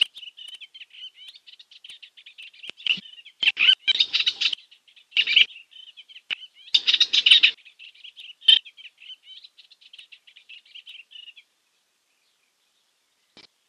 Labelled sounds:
Eastern Olivaceous Warbler (Iduna pallida)
- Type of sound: song
- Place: Pag, Općina Pag, Zadarska županija, Croatia
- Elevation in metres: 10
- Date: 2010-06-01 11:00